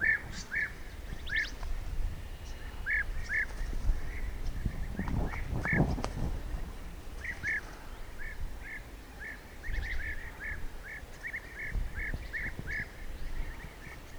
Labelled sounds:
Gurney's Sugarbird (Promerops gurneyi)
- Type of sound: call